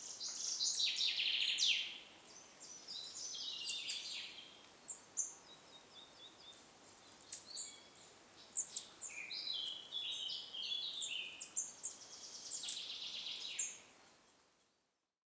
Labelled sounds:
Long-tailed Tit (Aegithalos caudatus)
- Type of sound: call